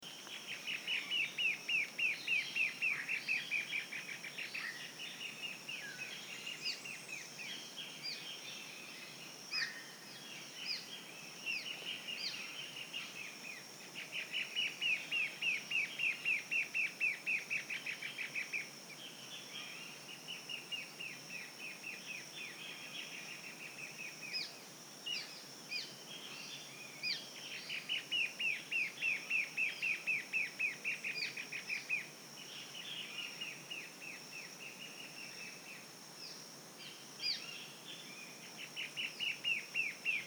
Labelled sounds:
Silvery-flanked Antwren (Myrmotherula luctuosa)
- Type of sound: call, song
- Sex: female, male
- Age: adult
- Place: Reserva Ecológica dos Petroleiros, Tinguá, Nova Iguaçu, RJ, Brazil
- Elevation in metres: 100
- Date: 2016-05-17 15:30
- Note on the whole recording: Two couples foraging together